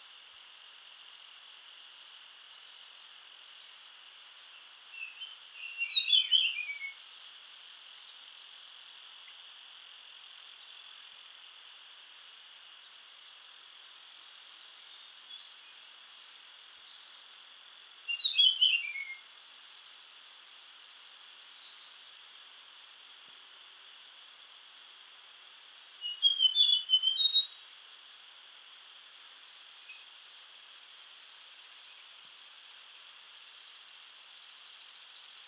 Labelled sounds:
Hainan Blue Flycatcher (Cyornis hainanus)
- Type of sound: song